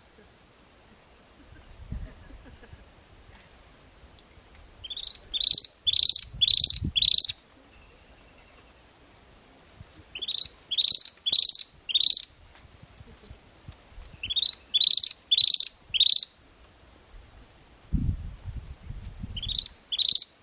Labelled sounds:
Mouse-colored Thistletail (Asthenes griseomurina)
- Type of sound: alarm call